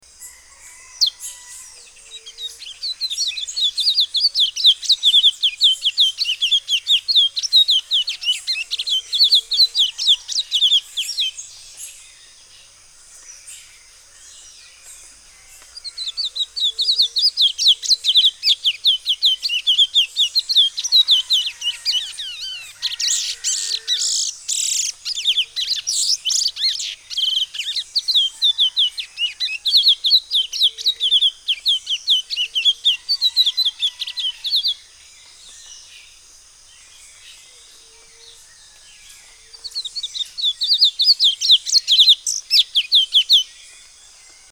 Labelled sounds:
Thick-billed Seed Finch (Sporophila funerea)
- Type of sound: song
- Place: Las Esquinas Rainforest Lodge, Puntarenas, Costa Rica
- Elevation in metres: 50
- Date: 2011-02-07 07:05